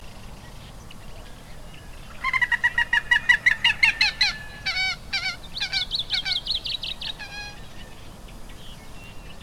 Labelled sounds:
Common Gallinule (Gallinula galeata)
- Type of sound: call
- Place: Almoloya marshes, México, Mexico
- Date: 2003-04-19 10:30
- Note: ID certainty 100%. (Archiv. tape 170 side A track 1 seq. A)